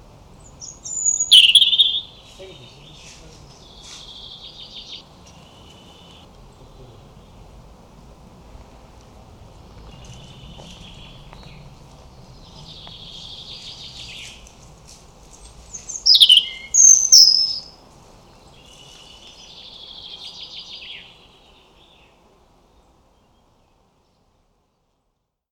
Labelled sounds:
European Robin (Erithacus rubecula)
- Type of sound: song